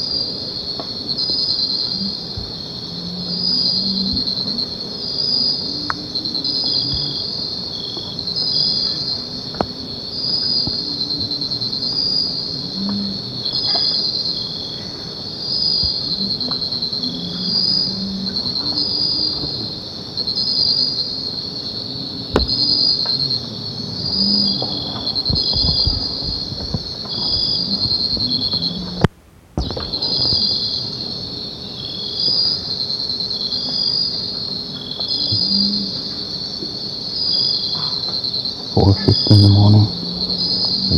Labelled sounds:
Salvin's Curassow (Mitu salvini)
- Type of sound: song